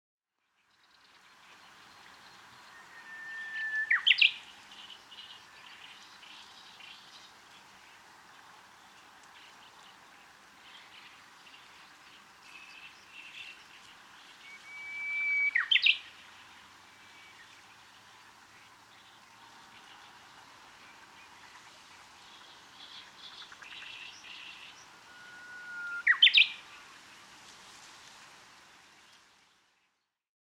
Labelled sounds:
Japanese Bush Warbler (Horornis diphone)
- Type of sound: song
- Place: Lake Inba Numa, Narita, Japan
- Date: 2015-05-17 6:00